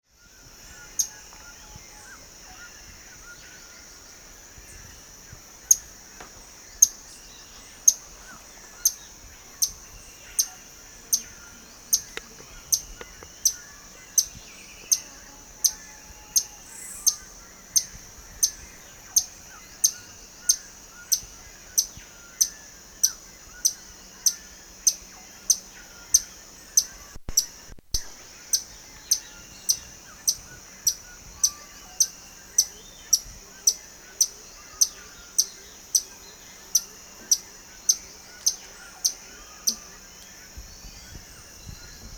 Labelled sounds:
Yellow-browed Tody-Flycatcher (Todirostrum chrysocrotaphum)
- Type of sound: song
- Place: ExplorNapo and ACTS, Loreto, Peru
- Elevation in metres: 100
- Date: 2011-08-09 6:43
- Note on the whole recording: Canopy of terra firme. Not sure what happened at 26-28 s. - some digital/line/mic issue. Not modified at all